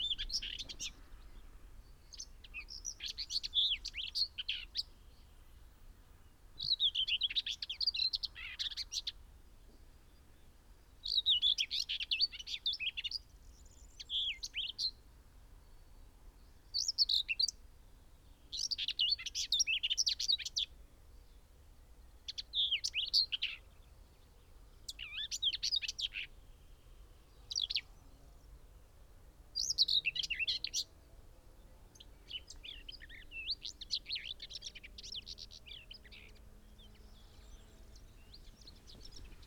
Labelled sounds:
Common Whitethroat (Curruca communis)
- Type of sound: song
- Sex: male
- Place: Ryedale District (near Helperthorpe), North Yorkshire, England, United Kingdom
- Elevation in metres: 80
- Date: 2014-04-29 07:45